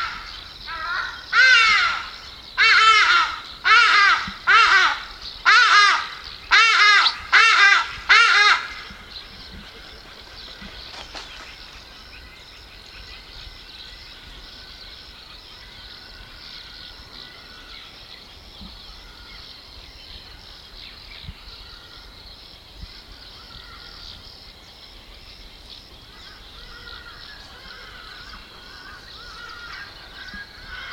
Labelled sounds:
Hadada Ibis (Bostrychia hagedash)
- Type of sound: call